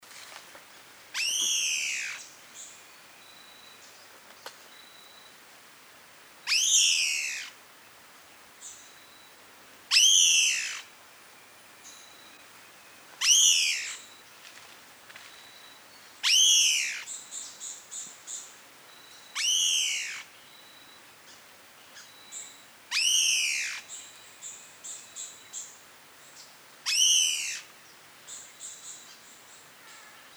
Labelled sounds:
Large-tailed Antshrike (Mackenziaena leachii)
- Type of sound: call
- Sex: male
- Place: Itatiaia National Park. Rio Maromba valley, Brazil
- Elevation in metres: 1330
- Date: 1998-02-23 08:42